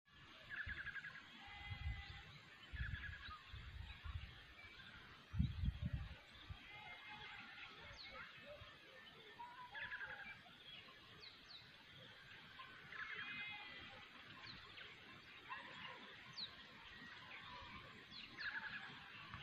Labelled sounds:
Bare-eyed Thrush (Turdus tephronotus)
- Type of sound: song
- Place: Mandegee farm, oloitoktok, Kenya
- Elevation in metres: 1500
- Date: 2020-08-30 16:44
- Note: singing on top of a tree